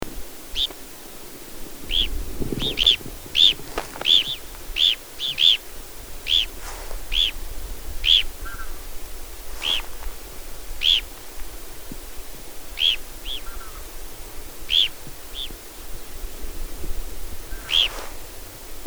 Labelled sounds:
Red Phalarope (Phalaropus fulicarius)
- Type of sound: call
- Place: Allaikhovsky District, Sakha Republic, Russian Federation
- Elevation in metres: 10
- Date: 2018-06-24 12:00